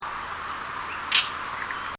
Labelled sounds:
Orange Oriole (Icterus auratus)
- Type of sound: alarm call
- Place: Quintana Roo, Mexico
- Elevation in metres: 10
- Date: 2012-12-24 09:30
- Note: Call given by bird as it flushed off of a perch